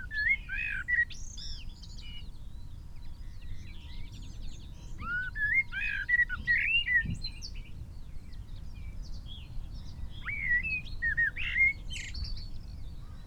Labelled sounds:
Common Blackbird (Turdus merula)
- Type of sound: song